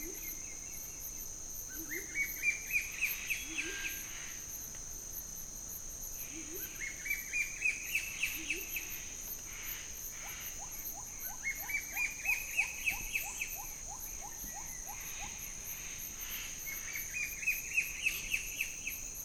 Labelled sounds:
Black-capped Paradise Kingfisher (Tanysiptera nigriceps)
- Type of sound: song
- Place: Lunga, West New Britain Province, Papua New Guinea
- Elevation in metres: 150
- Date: 2015-04-18 07:00